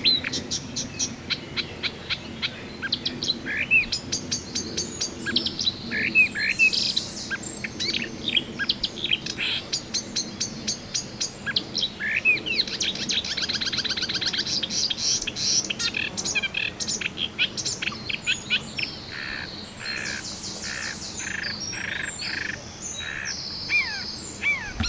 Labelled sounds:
Marsh Warbler (Acrocephalus palustris)
- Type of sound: song